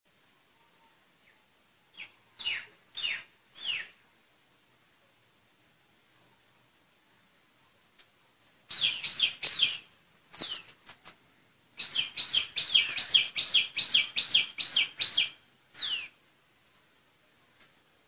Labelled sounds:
Common Tailorbird (Orthotomus sutorius)
- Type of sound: call
- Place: Thiruvananthapuram, Thiruvananthapuram, Kerala, India
- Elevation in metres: 20
- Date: 2015-05-10 16:00